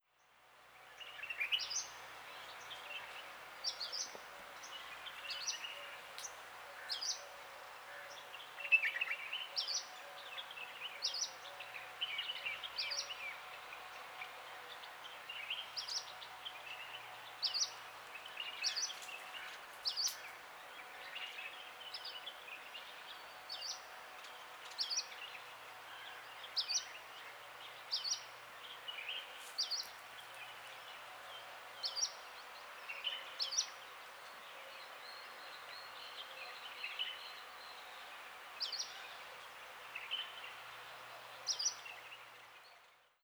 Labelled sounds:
Hume's Leaf Warbler (Phylloscopus humei)
- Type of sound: call
- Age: adult
- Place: Mushreef Palace Gardens, United Arab Emirates
- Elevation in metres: 0
- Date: 2023-12-03 10:00
- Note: Bird found on 30 Nov still present in same trees, calling back in response to playback. Same bird as featured in XC845356